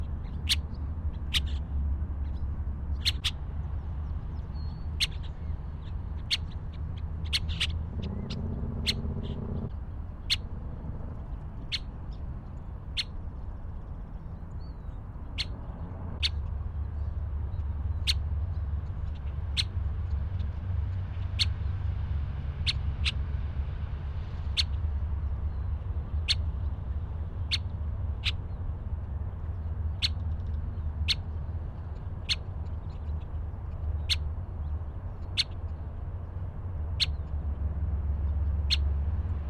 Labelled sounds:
Red-winged Blackbird (Agelaius phoeniceus)
- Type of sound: call
- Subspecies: gubernator
- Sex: male
- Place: Mx - Edomex - LAguna de SAlazar - La Marquesa, Mexico
- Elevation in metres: 3000
- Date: 2015-08-03 07:30
- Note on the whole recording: wildtronics and highway in the back